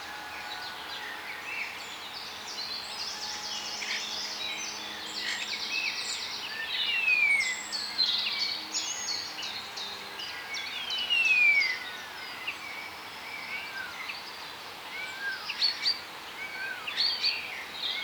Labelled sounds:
Common Starling (Sturnus vulgaris)
- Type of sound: imitation, song
- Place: Gemeinde Schlins (near Schlins), Feldkirch, Vorarlberg, Austria
- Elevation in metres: 550
- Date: 2021-04-11 10:15
- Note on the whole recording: probably imitation of calls of (1) Chaffinch Fringilla coelebs (0:15), (2) Robin Erithacus rubecula (0:40) and (3) Blackcap Sylvia atricapilla (0:55), at (0:41) obviously also rain call of Chaffinch (?) and at (0:27) probably Jay Garrulus glandarius (?) - from recording in our beautiful natural garden at the edge of woodland, ZOOM H4n Pro + NTG1 on a tripode next to an old flowering fruit tree ("Mirabellenbaum"), on a beautiful spring day, in the afternoon a bit windy, from time to time watching the birds from our balcony